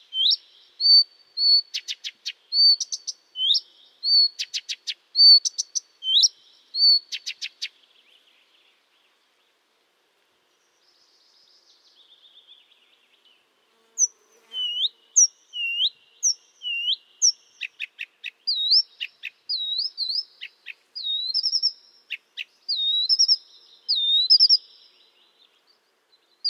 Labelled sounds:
Blyth's Reed Warbler (Acrocephalus dumetorum)
- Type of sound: song